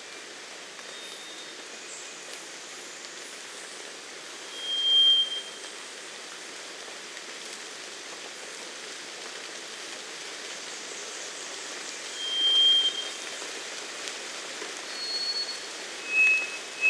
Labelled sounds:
Rufous-throated Solitaire (Myadestes genibarbis)
- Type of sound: song